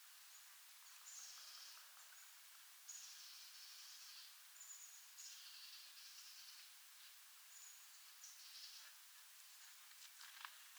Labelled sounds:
Dusky-capped Flycatcher (Myiarchus tuberculifer)
- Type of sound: call